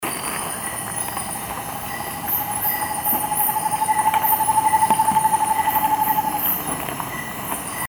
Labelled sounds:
Black-capped Screech Owl (Megascops atricapilla)
- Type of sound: canto
- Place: RPPN Estação Veracel, Porto Seguro-BA, Bahia, Brazil
- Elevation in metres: 80
- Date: 2017-12-06 19:50